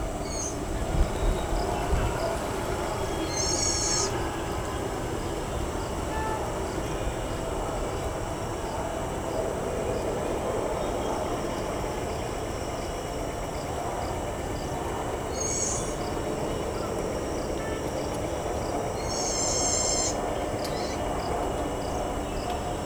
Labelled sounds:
Collared Scops Owl (Otus lettia)
- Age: adult
- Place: North 24 Parganas (near Kolkata), Presidency Division, West Bengal, India
- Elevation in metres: 10
- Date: 2023-03-30 19:00
- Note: This is an unique cute call that I never heard before